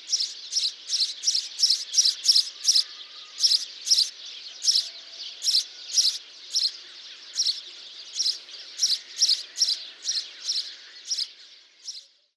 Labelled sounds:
House Sparrow (Passer domesticus)
- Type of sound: song